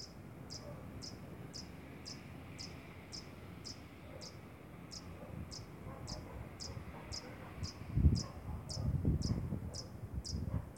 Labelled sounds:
Sparkling Violetear (Colibri coruscans)
- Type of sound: song